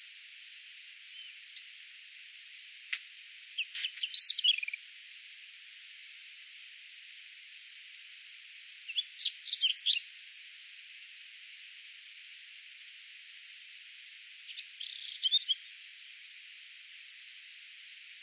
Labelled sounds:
Whinchat (Saxicola rubetra)
- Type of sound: song